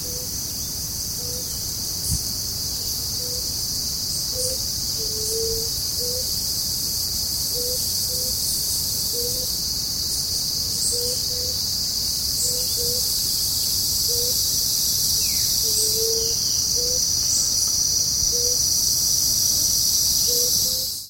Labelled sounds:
Blue Ground Dove (Claravis pretiosa)
- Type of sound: song